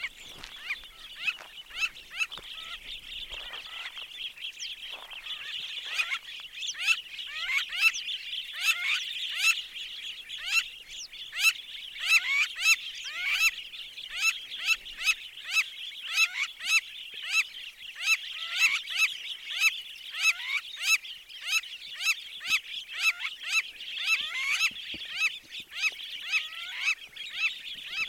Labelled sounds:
Crowned Lapwing (Vanellus coronatus)
- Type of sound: call
- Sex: male, uncertain
- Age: adult
- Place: Location Aledeghi Wildlife Reserve - Hallaydeghe Asebot National Park, Ethiopia
- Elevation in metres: 800
- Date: 2019-10-23 09:30